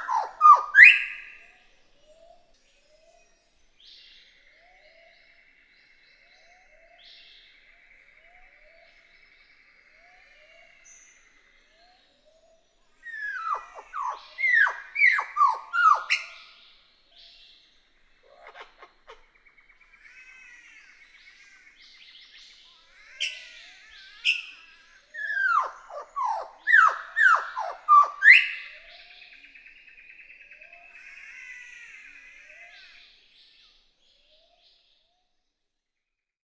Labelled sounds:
Albert's Lyrebird (Menura alberti)
- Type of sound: song